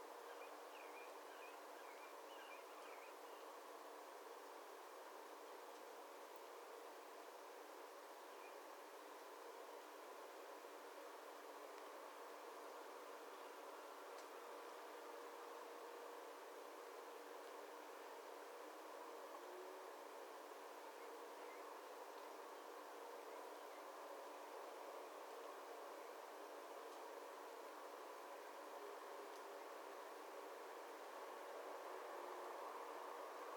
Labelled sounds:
Sandwich Tern (Thalasseus sandvicensis)
- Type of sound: nocturnal flight call